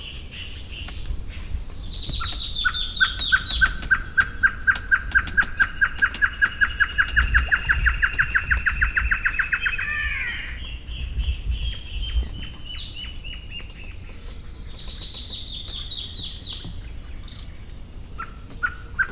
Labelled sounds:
Great Antshrike (Taraba major)
- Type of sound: song
- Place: Rio San Isidro, Santa Cruz, BO, Bolivia
- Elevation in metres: 250
- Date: 2006-07-30 08:00
- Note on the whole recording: track T894. Habitat: Guadua. Perch height: 1m. Distance to observer: 10m. Id-ed by: Voice. Sex of main vocalizer: M. Number vocalizing: 1